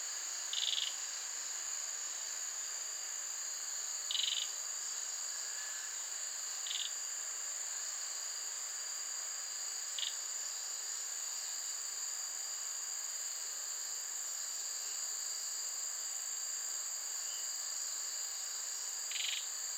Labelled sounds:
Yellow-rumped Flycatcher (Ficedula zanthopygia)
- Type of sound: call